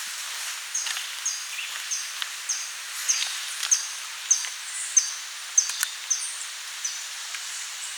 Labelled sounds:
Black-billed Streamertail (Trochilus scitulus)
- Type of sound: flight call
- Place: Ecclesdown Road, Portland Parish, Jamaica
- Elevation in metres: 140
- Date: 2018-07-13 12:00